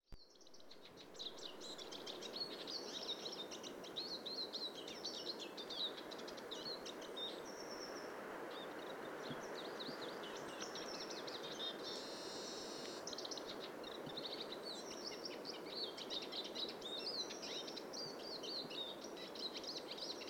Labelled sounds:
Eurasian Siskin (Spinus spinus)
- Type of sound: song
- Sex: male
- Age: adult
- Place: Tyresta National Park, Sweden
- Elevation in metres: 70
- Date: 2022-03-05 10:00
- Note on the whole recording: Male singing on breeding territory